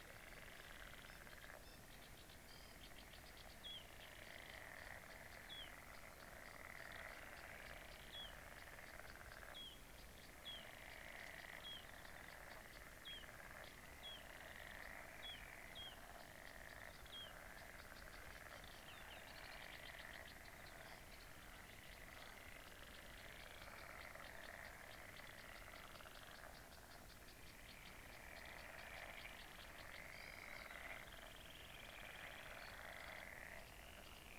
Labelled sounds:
Baillon's Crake (Zapornia pusilla)
- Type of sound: song